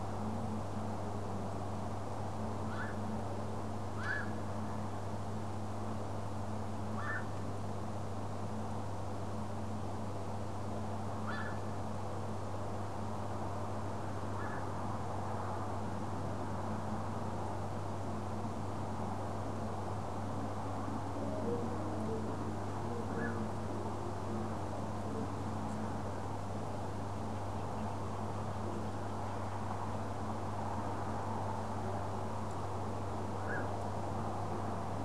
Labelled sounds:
Black-crowned Night Heron (Nycticorax nycticorax)
- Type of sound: call, nocturnal flight call, anthropogenic
- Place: Stratford-on-Avon District (near Earlswood), Warwickshire, England, United Kingdom
- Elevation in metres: 140
- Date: 2023-05-08 01:30